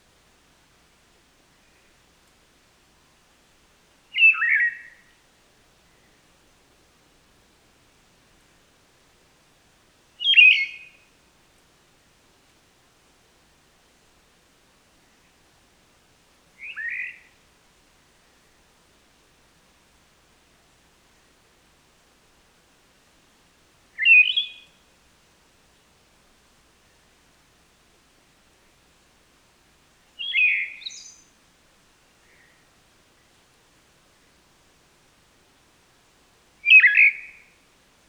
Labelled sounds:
Amami Thrush (Zoothera major)
- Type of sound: song